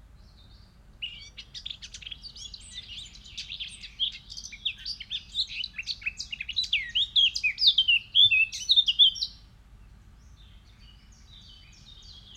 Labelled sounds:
Eurasian Blackcap (Sylvia atricapilla)
- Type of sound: song